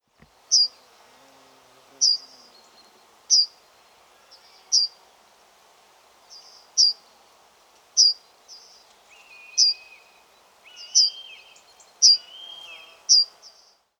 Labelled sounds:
Yellowhammer (Emberiza citrinella)
- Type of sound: alarm call
- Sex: female
- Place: Mélagues, Aveyron, Occitanie, France
- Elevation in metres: 900
- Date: 2020-07-19 07:20